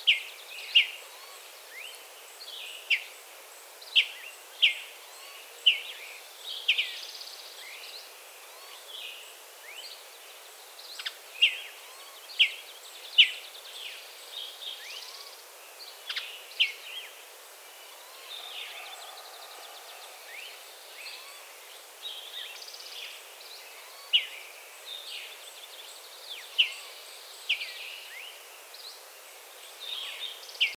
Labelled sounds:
Western Bluebird (Sialia mexicana)
- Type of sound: song